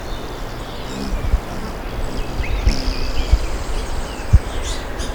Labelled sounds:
Purple-throated Woodstar (Philodice mitchellii)
- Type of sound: wing noise
- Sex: male
- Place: Ukuku Rural Lodge, Juntas, Ibague, Tolima, Colombia @ (4.5585, -75.3275), Colombia
- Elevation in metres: 1900
- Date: 2020-07-07 08:30